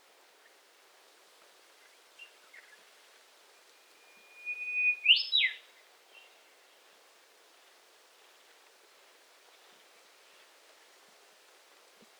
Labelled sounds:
Brown-flanked Bush Warbler (Horornis fortipes)
- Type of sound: song